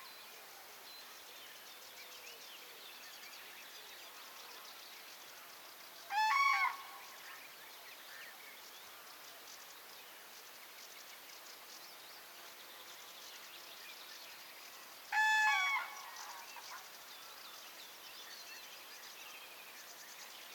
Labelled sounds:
Common Crane (Grus grus)